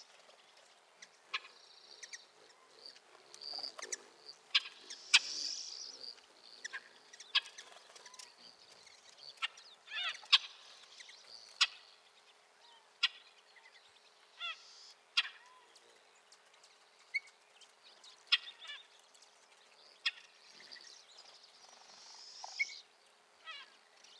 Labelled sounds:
Scott's Oriole (Icterus parisorum)
- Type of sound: call